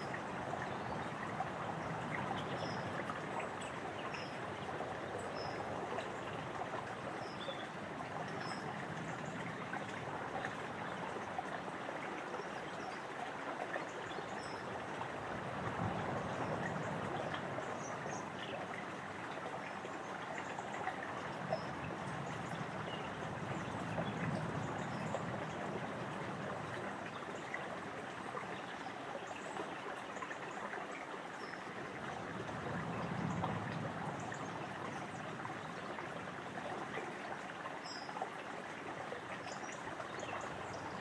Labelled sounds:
Dunnock (Prunella modularis)
- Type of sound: call